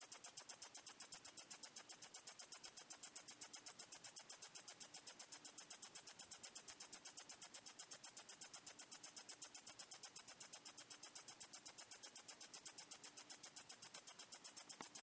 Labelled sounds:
Swordbearer (Neoconocephalus ensiger)
- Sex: male
- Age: adult
- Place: University of New Hampshire, Durham, United States
- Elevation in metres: 30
- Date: 2016-09-30 01:00
- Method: studio recording
- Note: Old recording - do not know exact recording time. Individual found outside in some tall growth on university campus, and kept indoors for a few nights. Would sing loudly around 1-3am every night, recorded indoors. Was later released - not collected